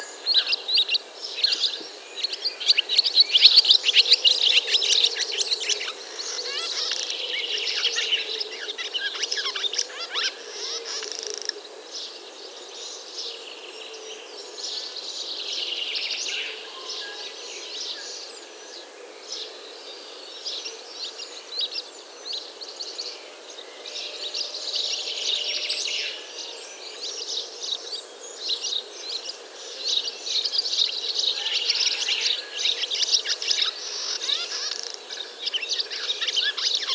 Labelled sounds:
Barn Swallow (Hirundo rustica)
- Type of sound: song
- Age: adult
- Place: Ploërmel, Morbihan, Bretagne, France
- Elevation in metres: 50
- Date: 2022-05-05 09:30